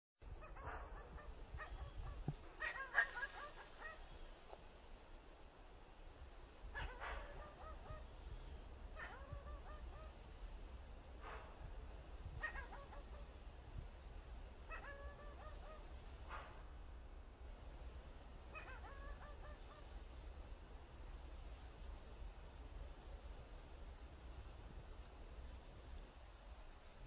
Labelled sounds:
Dusky-legged Guan (Penelope obscura)
- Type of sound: call
- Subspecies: bronzina
- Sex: female, male
- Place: Parque Nacional do Itatiaia, State of Rio de Janeiro, -22.26, -44.36, Brazil
- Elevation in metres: 800
- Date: 2000-10-20 18:00
- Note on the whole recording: Calls of a group of 8 guans roosting in bamboo near a small hotel (Recanto dos Esquilos) where I stayed. The birds were often fed by the hotel owners and were rather tame. The nearest guan group was about 0.5 km away